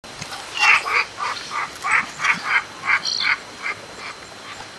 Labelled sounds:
Muscovy Duck (Cairina moschata)
- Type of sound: flight call
- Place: Santa Rita do Novo Destino, Goiás, Chácara Jayrson, Brazil
- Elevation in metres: 500
- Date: 2018-11-15 7:21